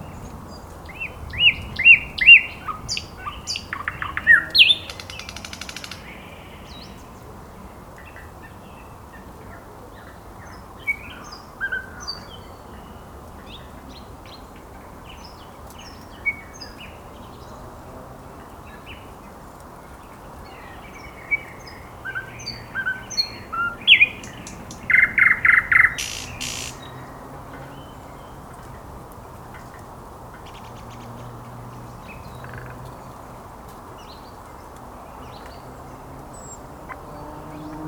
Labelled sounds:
Thrush Nightingale (Luscinia luscinia)
- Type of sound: song